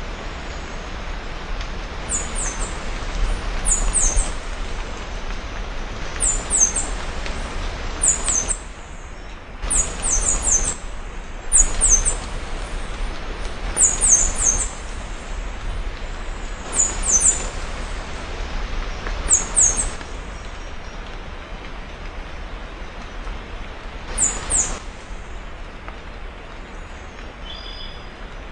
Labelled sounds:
Olive Finch (Arremon castaneiceps)
- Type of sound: song